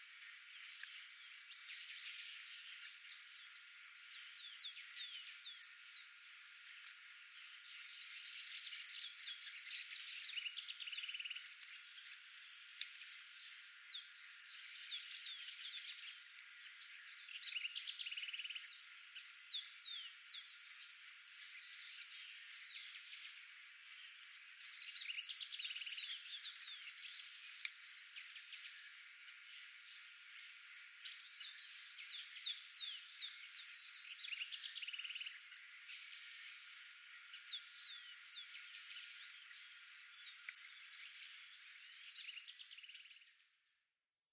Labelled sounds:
Uniform Finch (Haplospiza unicolor)
- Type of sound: song